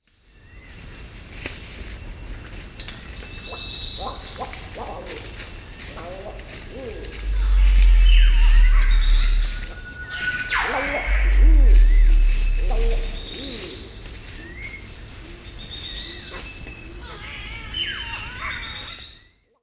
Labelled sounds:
Southern Cassowary (Casuarius casuarius)
- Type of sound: song
- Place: Wallaman Falls Rd, Girringun National Park, Queensland, Australia
- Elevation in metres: 600
- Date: 2018-09-08 07:00
- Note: Two deep vibrating booms of extremely low frequency <100hz.. You'll need decent headphones or speakers to hear this call well. Captured on remote microphones